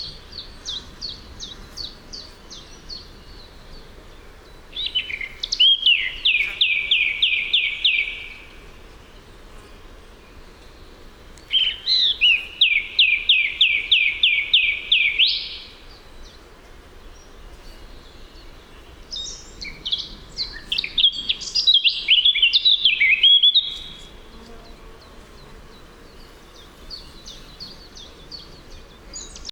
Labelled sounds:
Eurasian Blackcap (Sylvia atricapilla)
- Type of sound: song